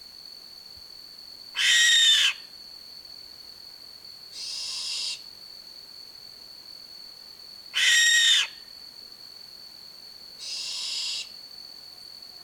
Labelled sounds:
Eastern Barn Owl (Tyto javanica)